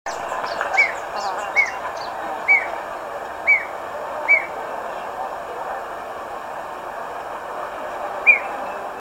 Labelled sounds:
Santa Marta Bush Tyrant (Myiotheretes pernix)
- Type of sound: song
- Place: El Dorado Lodge, Santa Marta, Magdalena, Colombia
- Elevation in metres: 1900
- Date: 2013-06-13 09:00